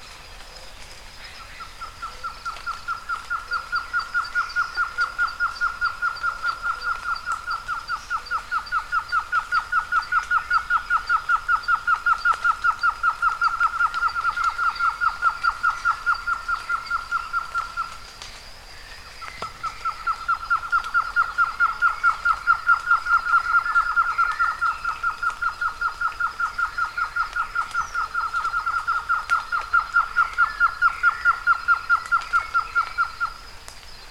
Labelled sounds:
Blue-crowned Trogon (Trogon curucui)
- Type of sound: song